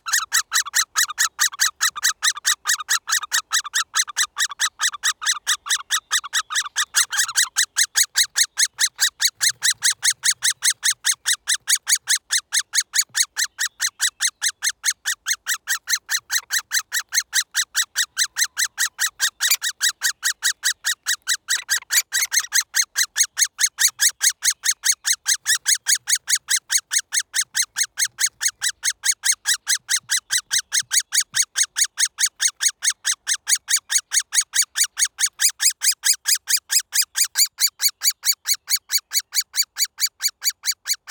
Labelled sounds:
Great Spotted Woodpecker (Dendrocopos major)
- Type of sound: begging call